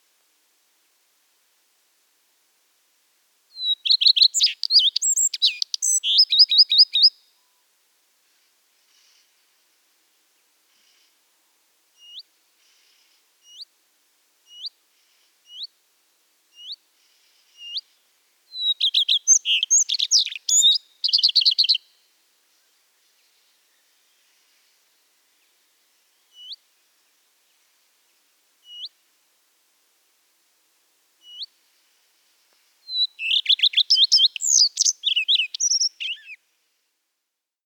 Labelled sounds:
Common Redstart (Phoenicurus phoenicurus)
- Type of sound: song